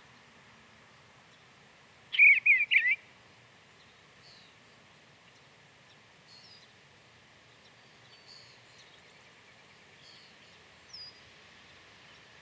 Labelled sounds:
Eastern Bluebird (Sialia sialis)
- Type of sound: song